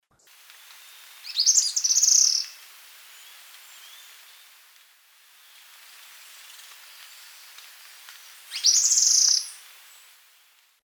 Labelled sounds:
Yellow-bellied Chat-Tyrant (Silvicultrix diadema)
- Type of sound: song
- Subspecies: gratiosa
- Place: Napo: upper Cordillera de los Huacamayos, Ecuador
- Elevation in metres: 2300